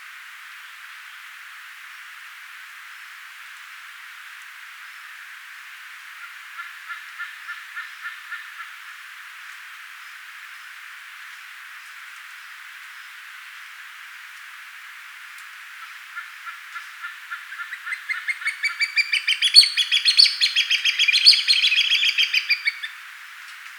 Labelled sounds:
Crowned Hornbill (Lophoceros alboterminatus)
- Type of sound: song